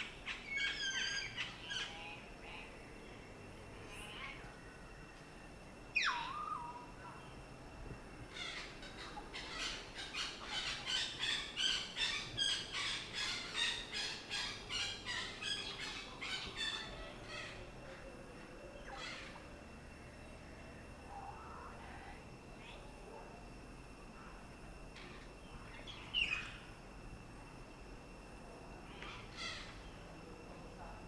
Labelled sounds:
Red-breasted Parakeet (Psittacula alexandri)